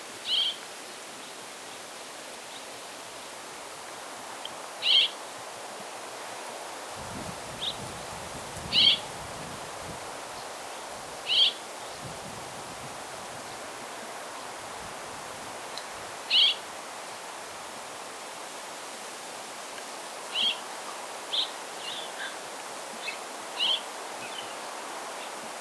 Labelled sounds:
Red-rumped Swallow (Cecropis daurica)
- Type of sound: flight call
- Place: Hoya de Huesca/Plana de Uesca (near Agüero), Huesca, Aragón, Spain
- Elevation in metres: 650
- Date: 2020-09-07 14:30